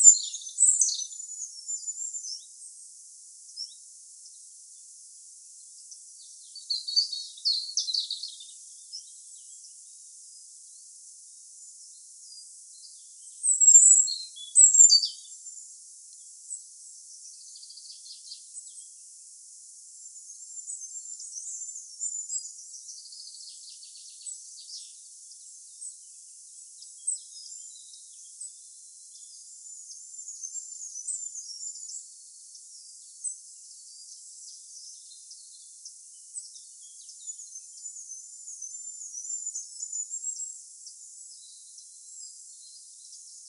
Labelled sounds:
Goldcrest (Regulus regulus)
- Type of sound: song